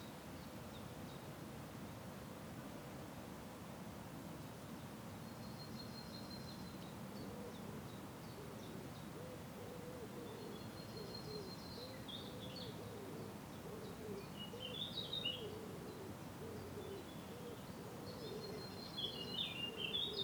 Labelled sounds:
Yellowhammer (Emberiza citrinella)